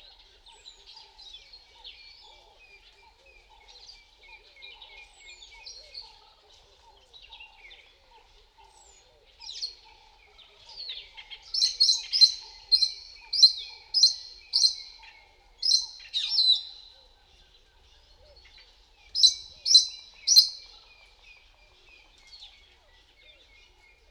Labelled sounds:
Meyer's Parrot (Poicephalus meyeri)
- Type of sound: call